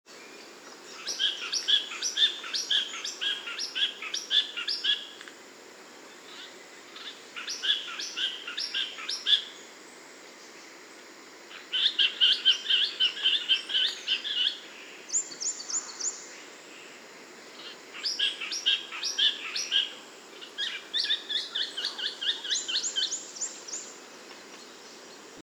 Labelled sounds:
Bridled Honeyeater (Bolemoreus frenatus)
- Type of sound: song
- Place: Mt Lewis, Atherton Tableland, Qld, Australia
- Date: 2011-12-23 08:23